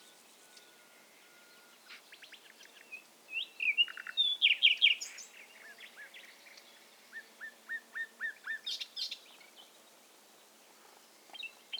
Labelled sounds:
Common Nightingale (Luscinia megarhynchos)
- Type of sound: song